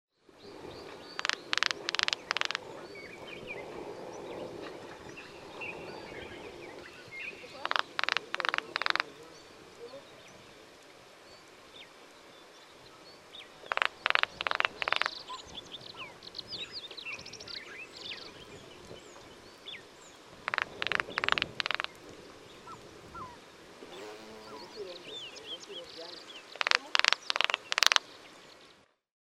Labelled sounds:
Flappet Lark (Mirafra rufocinnamomea)
- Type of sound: display flight
- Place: Kawambwa area, Luapula province, Zambia
- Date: 2016-09-17 09:00